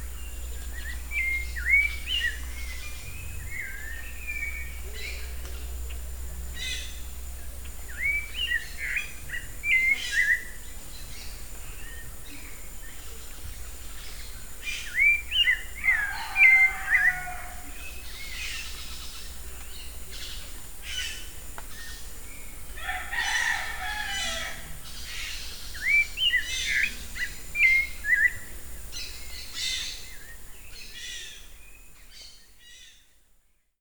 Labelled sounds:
Clay-colored Thrush (Turdus grayi)